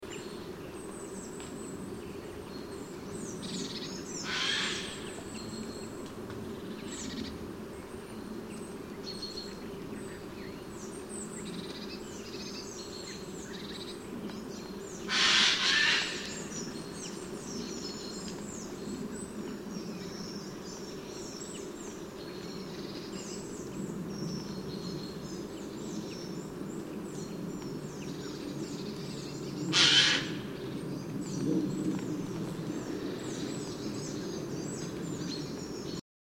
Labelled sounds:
Eurasian Jay (Garrulus glandarius)
- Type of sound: call
- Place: Brénod, Ain, Auvergne-Rhône-Alpes, France
- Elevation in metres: 1000
- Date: 2018-10-13 09:00